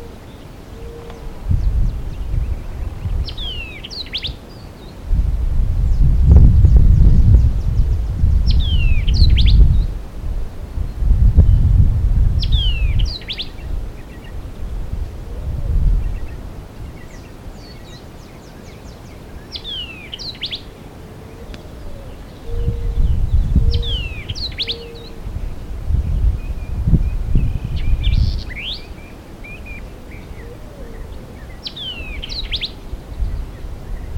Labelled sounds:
White-eyed Vireo (Vireo griseus)
- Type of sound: song